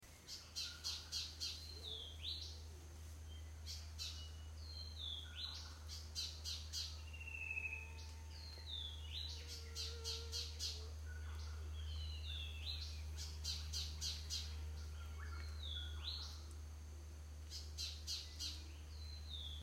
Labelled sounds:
White-faced Robin (Tregellasia leucops)
- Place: Kutini-Payamu (Iron Range) National Park (CYPAL) (near Lockhart), Cook Shire, Queensland, Australia
- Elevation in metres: 50
- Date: 2022-09-23 06:00